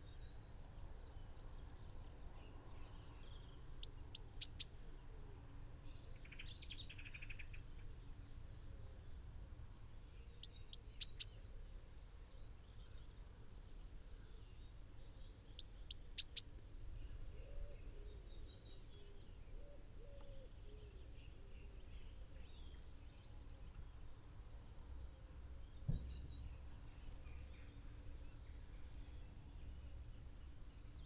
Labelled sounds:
Eurasian Blue Tit (Cyanistes caeruleus)
- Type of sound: song